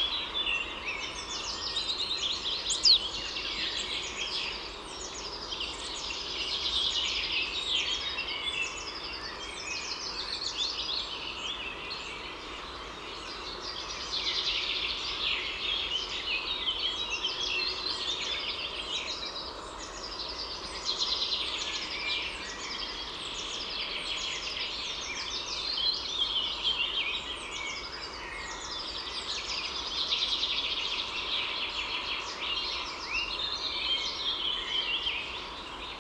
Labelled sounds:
Marsh Tit (Poecile palustris)